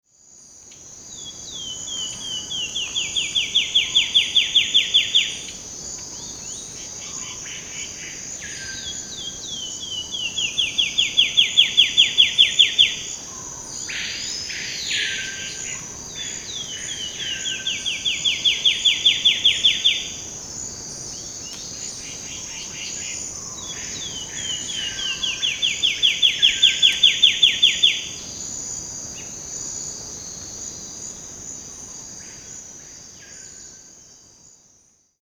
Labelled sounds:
Riverbank Warbler (Myiothlypis rivularis)
- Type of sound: song
- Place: Maripasoula, Grand Inini, French Guiana
- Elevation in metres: 90
- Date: 2011-10-07